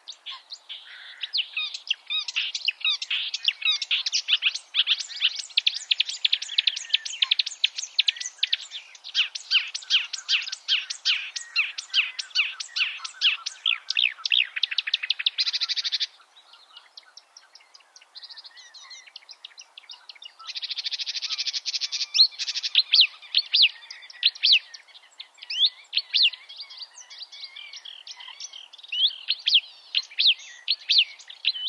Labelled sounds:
Marsh Warbler (Acrocephalus palustris)
- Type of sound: song